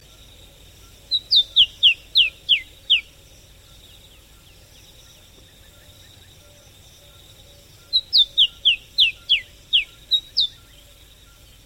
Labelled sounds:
Splendid Sunbird (Cinnyris coccinigastrus)
- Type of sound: song
- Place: Shai Hills, Ghana
- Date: 1975-10-08